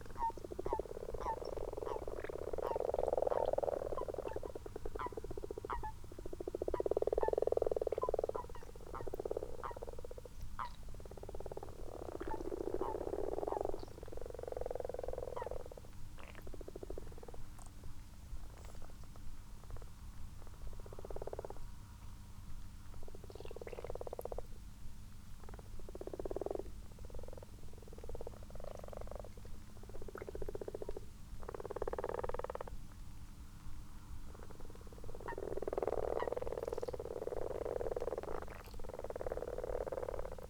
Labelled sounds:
Common Frog (Rana temporaria)
- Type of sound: advertisement call